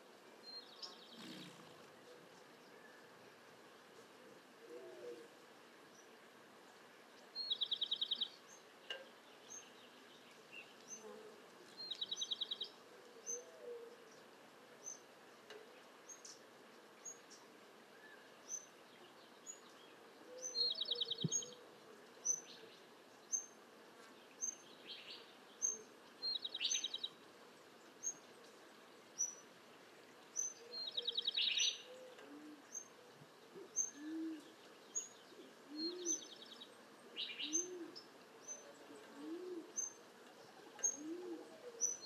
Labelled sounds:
Band-tailed Pigeon (Patagioenas fasciata)